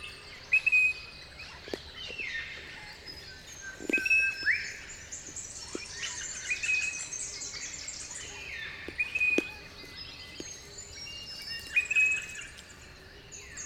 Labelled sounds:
Crimson Rosella (Platycercus elegans)
- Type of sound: call